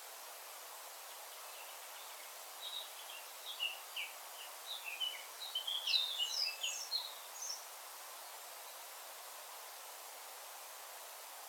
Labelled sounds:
European Robin (Erithacus rubecula)
- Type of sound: song